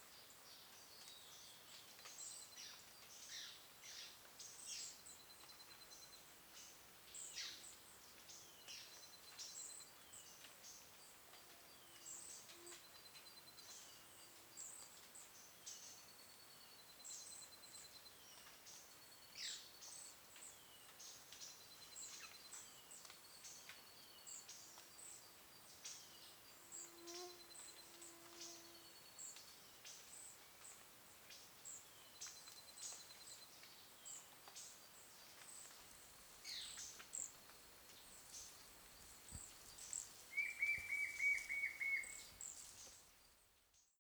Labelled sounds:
White-shouldered Fire-eye (Pyriglena leucoptera)